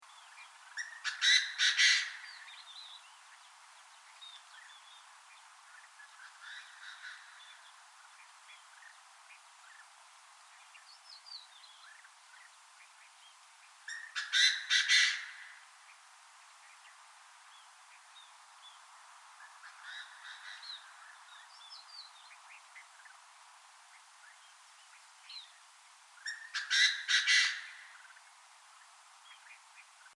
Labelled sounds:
Chinese Francolin (Francolinus pintadeanus)
- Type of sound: song
- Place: Mount Lang Bian, Vietnam